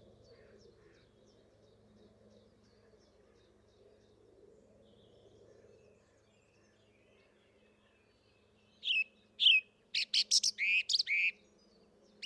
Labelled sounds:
Song Thrush (Turdus philomelos)